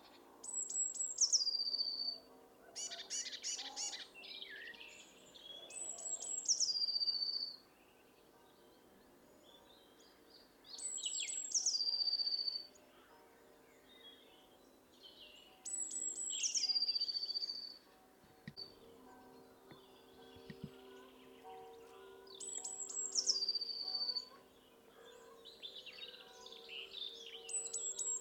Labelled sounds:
Eurasian Blue Tit (Cyanistes caeruleus)